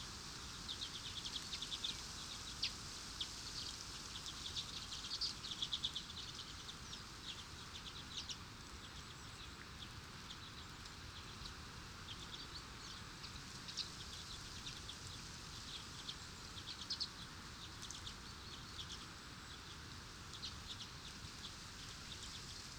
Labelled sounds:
Common Redpoll (Acanthis flammea)